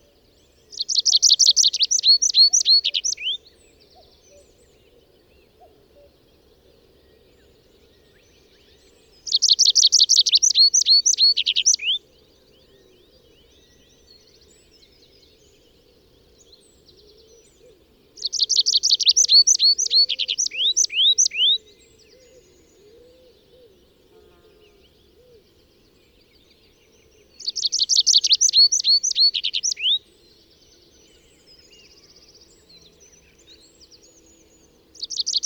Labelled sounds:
Tree Pipit (Anthus trivialis)
- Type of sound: song